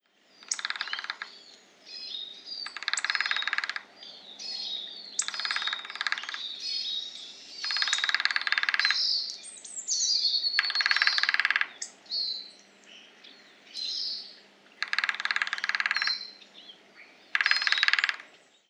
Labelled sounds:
Lesser Spotted Woodpecker (Dryobates minor)
- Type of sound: drumming
- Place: Baggböle, Umeå, Västerbottens län, Sweden
- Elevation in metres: 10
- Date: 2022-03-27 08:00